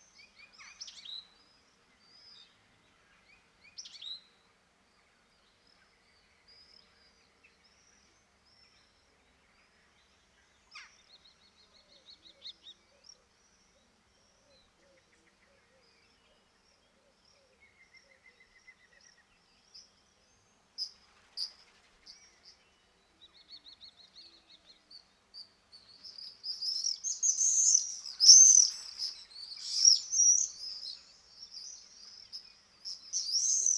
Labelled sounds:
Common Swift (Apus apus)
- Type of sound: flight call